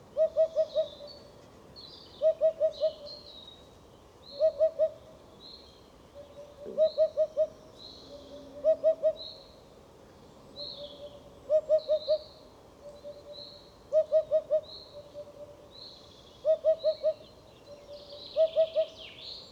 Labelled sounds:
Eurasian Hoopoe (Upupa epops)
- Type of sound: song